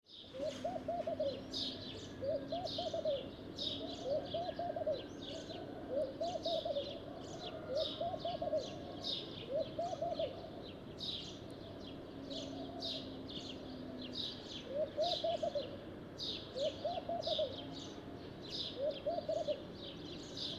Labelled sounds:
Laughing Dove (Spilopelia senegalensis)
- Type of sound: song
- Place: Shiraz, Fars Province, Iran
- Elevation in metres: 1500
- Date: 2017-04-07 06:49
- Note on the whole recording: House Sparrow subspecies indicus. Hooded Crow subspecieus sharpii